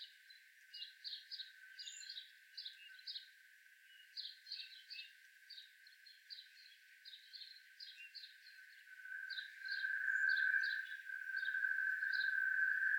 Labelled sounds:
Eurasian Tree Sparrow (Passer montanus)
- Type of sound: song